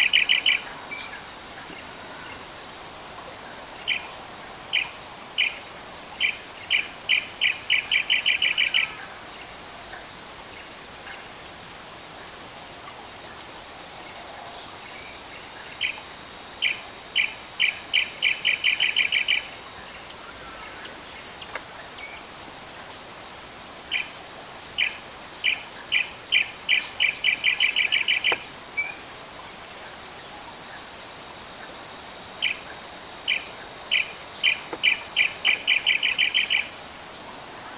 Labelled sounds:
Little Rush Warbler (Bradypterus baboecala)
- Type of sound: call